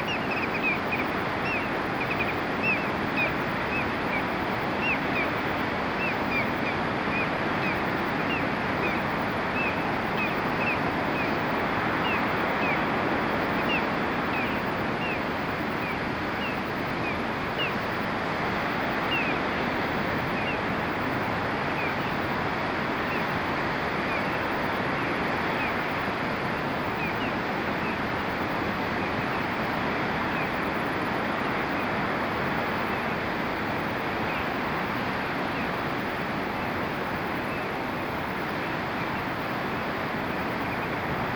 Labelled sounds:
Ruddy Turnstone (Arenaria interpres)